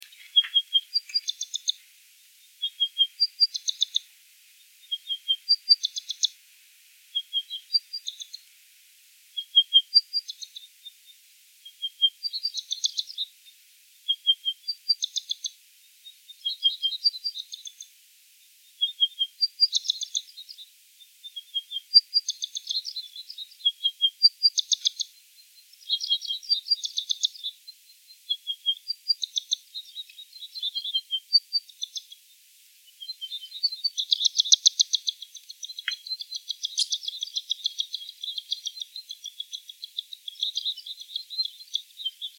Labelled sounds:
Cloud Cisticola (Cisticola textrix)
- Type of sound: song
- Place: Heidelberg, Sedibeng, Gauteng, South Africa
- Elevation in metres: 1600
- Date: 2018-12-23 10:52